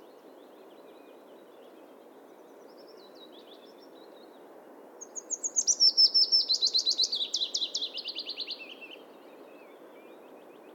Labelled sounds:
Willow Warbler (Phylloscopus trochilus)
- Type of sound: song